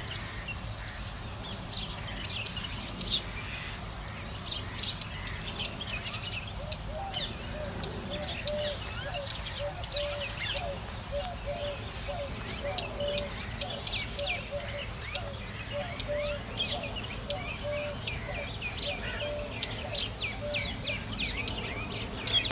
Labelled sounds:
Dusky Warbler (Phylloscopus fuscatus)
- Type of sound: call